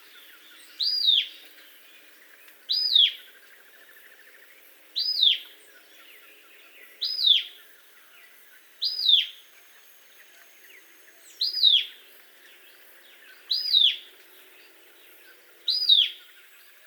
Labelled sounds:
Stripe-backed Antbird (Myrmorchilus strigilatus)
- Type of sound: call